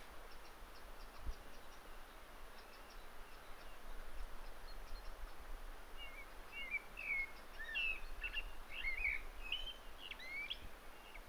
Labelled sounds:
Common Blackbird (Turdus merula)
- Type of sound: song